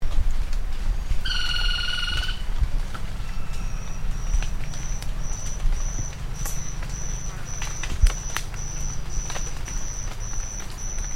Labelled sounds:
Chestnut-crowned Foliage-gleaner (Automolus rufipileatus)
- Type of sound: song
- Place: Tocantins, Brazil
- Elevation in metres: 140
- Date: 2009-04-20 09:00